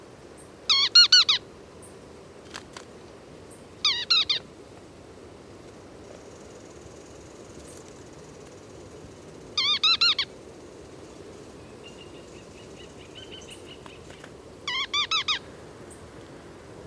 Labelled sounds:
Mouse-colored Tyrannulet (Phaeomyias murina)
- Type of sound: call, song
- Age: adult
- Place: Damião, Paraíba, Brazil
- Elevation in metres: 600
- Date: 2022-10-29 09:00